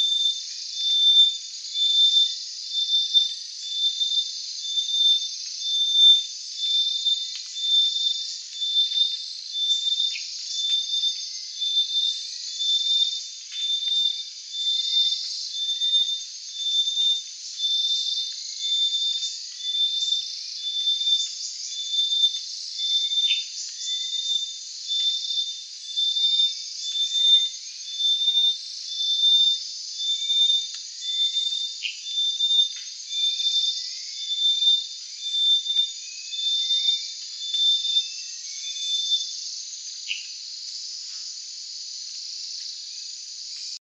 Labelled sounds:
Yellow-breasted Tailorbird (Orthotomus samarensis)